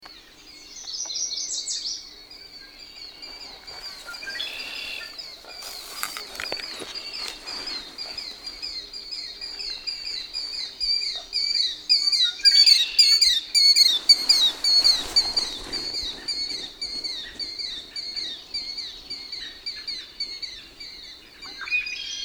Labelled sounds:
Killdeer (Charadrius vociferus)
- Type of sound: call
- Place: 3 km south of Fishing Lake, SK, Canada
- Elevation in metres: 3
- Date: 2013-06-17 12:06
- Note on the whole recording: Recorded on a Marantz PMD661 recorder using a Sennheiser ME62 microphone